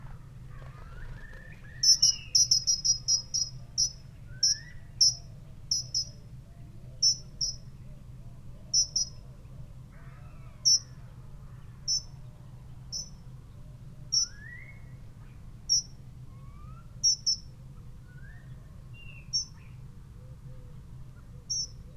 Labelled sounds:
Dunnock (Prunella modularis)
- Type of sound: call
- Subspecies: occidentalis
- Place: Ryedale District, (near Helperthorpe), North Yorkshire, England, United Kingdom
- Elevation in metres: 80
- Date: 2020-01-01 07:59